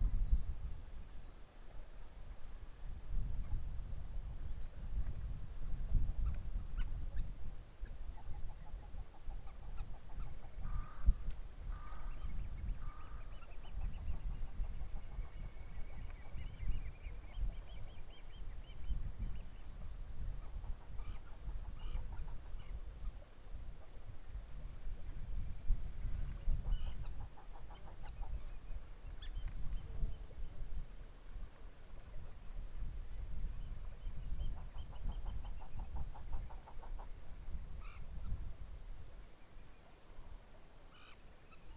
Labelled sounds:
Common Tern (Sterna hirundo)